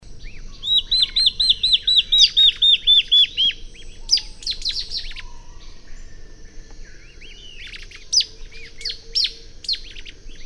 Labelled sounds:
Black-faced Antbird (Myrmoborus myotherinus)
- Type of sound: call, song
- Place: Serra dos Carajás. Águas Claras, Brazil
- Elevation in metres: 550
- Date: 2004-11-28 05:43
- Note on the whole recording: terra firme forest - several birds vocalizing